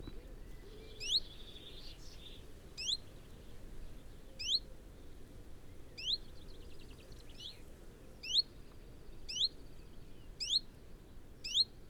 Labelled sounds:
Common Chiffchaff (Phylloscopus collybita)
- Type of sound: call
- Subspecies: collybita
- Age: adult
- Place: Ryedale District (near Helperthorpe), North Yorkshire, England, United Kingdom
- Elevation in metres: 80
- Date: 2022-04-24 05:47
- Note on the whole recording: Chiffchaff call ... dpa 4060s in parabolic to MixPre3 ... not edited ... background noise ... bird bringing in nesting material